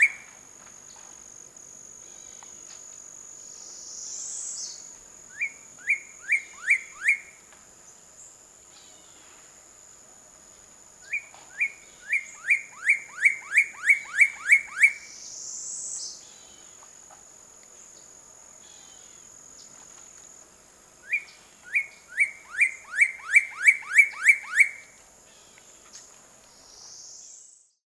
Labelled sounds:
Northern Cardinal (Cardinalis cardinalis)
- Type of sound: song